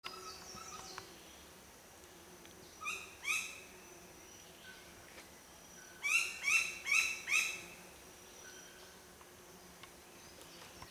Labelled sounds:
Helmeted Woodpecker (Celeus galeatus)
- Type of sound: call
- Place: Intervales State Park. Carmo road, Brazil
- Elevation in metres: 800
- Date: 2009-11-12 10:32
- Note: Responding to playbac